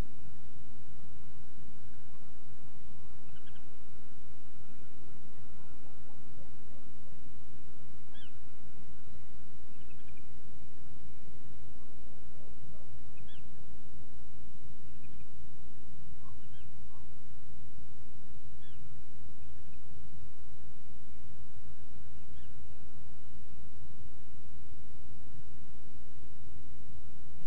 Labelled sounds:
Ruddy Turnstone (Arenaria interpres)
- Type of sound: nocturnal flight call